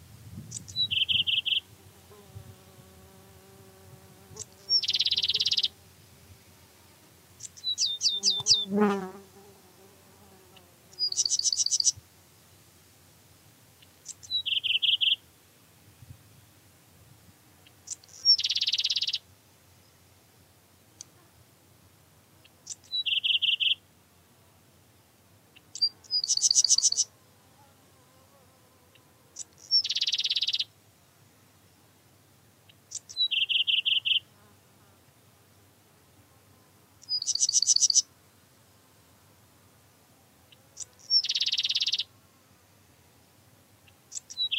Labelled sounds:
Grass Wren (Cistothorus platensis)
- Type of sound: song